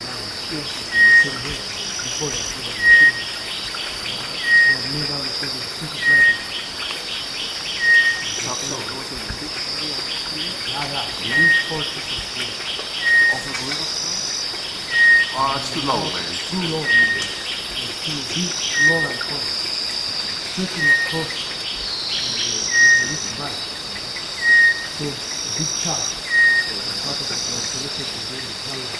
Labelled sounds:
Rwenzori Batis (Batis diops)
- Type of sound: call
- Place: Buhoma, Bwindi Impenetrable Forest, Uganda
- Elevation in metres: 1500
- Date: 2013-02-20 00:00